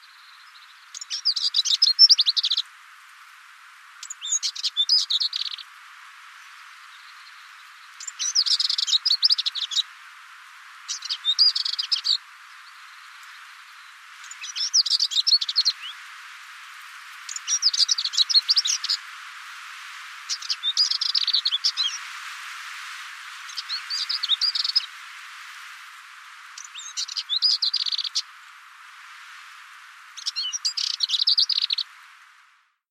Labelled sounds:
Marmora's Warbler (Curruca sarda)
- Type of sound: song